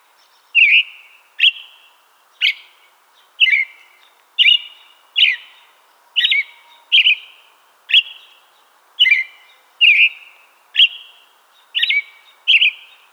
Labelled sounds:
American Robin (Turdus migratorius)
- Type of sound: song
- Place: Colorado (near Lafayette), Boulder County, Colorado, United States
- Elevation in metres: 1600
- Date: 2017-03-28 05:44
- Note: This is the song of an American Robin before first light. The weather was overcast with a low cloud ceiling; very light rain falling. This is likely the same individual as in XC364119 and XC361931